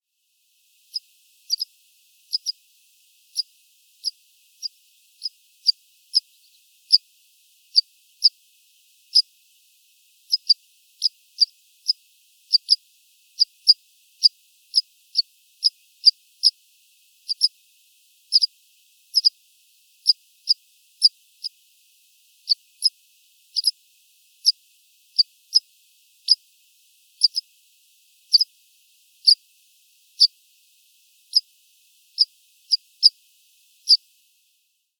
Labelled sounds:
Meadow Pipit (Anthus pratensis)
- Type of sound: alarm call
- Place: Helmsand, Elpersbuettel, Dithmarschen, Germany
- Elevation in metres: 0
- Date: 2013-08-09 20:04
- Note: In grassland at the shore of the wadden sea. Two specimens calling